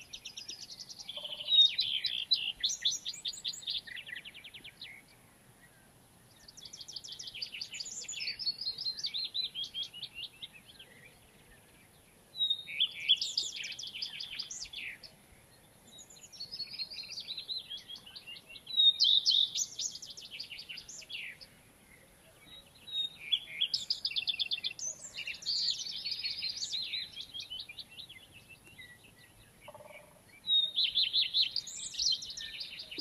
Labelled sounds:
Common Redstart (Phoenicurus phoenicurus)
- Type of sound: song